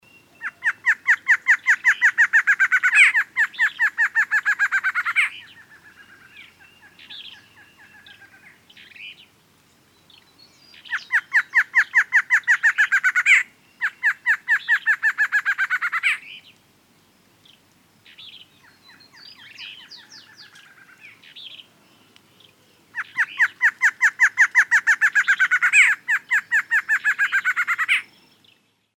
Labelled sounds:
Barred Antshrike (Thamnophilus doliatus)
- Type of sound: duet, song
- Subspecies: radiatus
- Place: Agua Fria Road, Chapada dos Guimaraes, MT, Brazil
- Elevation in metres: 400
- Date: 2000-08-30 05:43
- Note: Cerrado. Two pairs singing